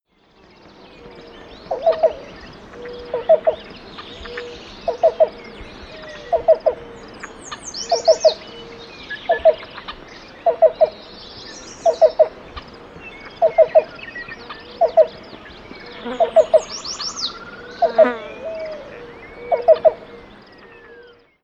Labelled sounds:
Black-billed Cuckoo (Coccyzus erythropthalmus)
- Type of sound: song
- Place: Porcupine Creek, 6 km E of St. Marie, Valley County, Montana, United States
- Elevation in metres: 750
- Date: 2015-06-20
- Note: Field Number: MT2015 JRS 06; mature riparian forest